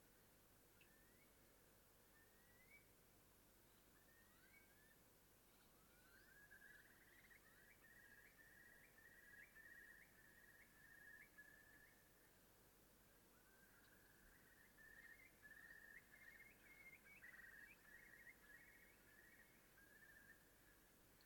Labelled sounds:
Eurasian Curlew (Numenius arquata)
- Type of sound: song
- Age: adult
- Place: Kinloch, Isle of Rum, Scotland, United Kingdom
- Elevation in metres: 10
- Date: 2021-03-20 05:20